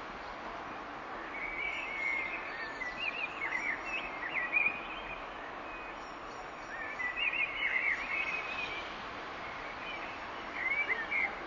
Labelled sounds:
Common Blackbird (Turdus merula)